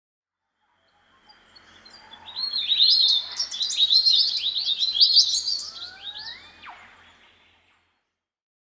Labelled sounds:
Weebill (Smicrornis brevirostris)
- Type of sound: song
- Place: Glen Davis, New South Wales, Australia
- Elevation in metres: 280
- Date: 2013-07-12 08:00